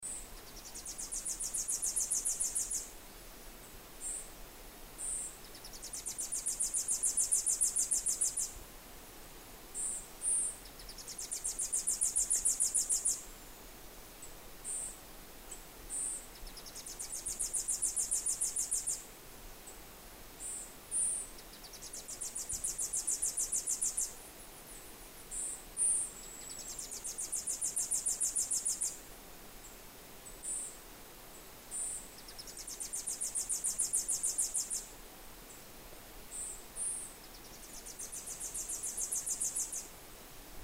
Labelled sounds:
Tanager Finch (Oreothraupis arremonops)
- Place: Jardin, Antioquia, Colombia
- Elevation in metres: 2750